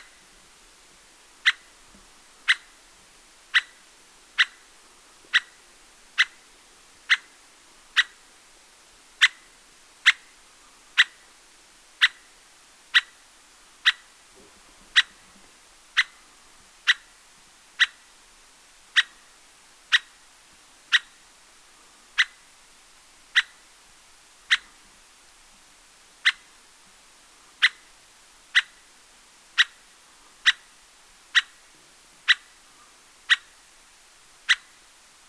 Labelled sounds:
Eurasian Three-toed Woodpecker (Picoides tridactylus)
- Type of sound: call